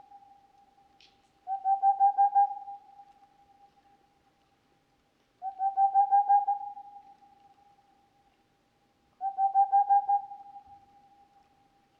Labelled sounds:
Boreal Owl (Aegolius funereus)
- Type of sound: song